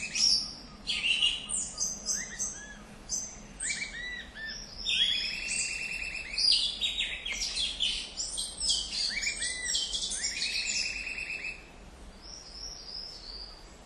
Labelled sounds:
Grey-hooded Attila (Attila rufus)